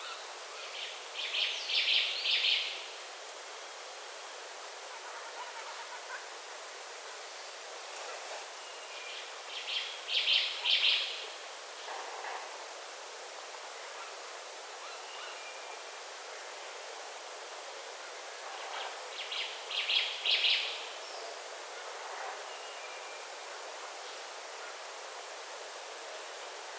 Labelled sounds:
Evergreen Forest Warbler (Bradypterus lopezi)
- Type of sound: song
- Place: Dibililo camp, Mafwemiro forest, Mpwapwa, Dodoma Region, Tanzania
- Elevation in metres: 1972
- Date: 2019-06-03 18:03